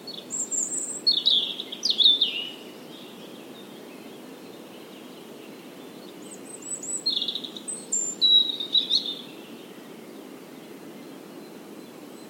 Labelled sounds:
European Robin (Erithacus rubecula)
- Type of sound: song